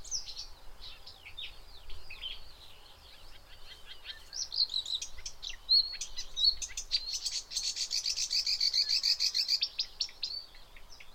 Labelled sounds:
Marsh Warbler (Acrocephalus palustris)
- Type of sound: song